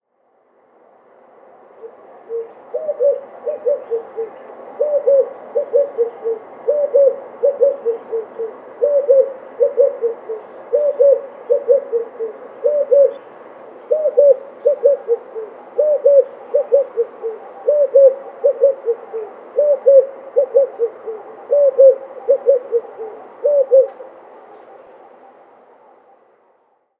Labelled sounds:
Red-eyed Dove (Streptopelia semitorquata)
- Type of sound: song
- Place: Bissau, Bissau, Guinea-Bissau
- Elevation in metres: 30
- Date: 2020-01-14 07:32